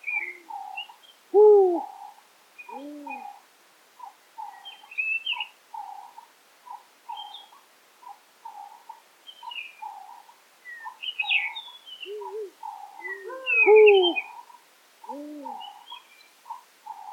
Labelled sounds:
Spotted Eagle-Owl (Bubo africanus)
- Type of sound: duet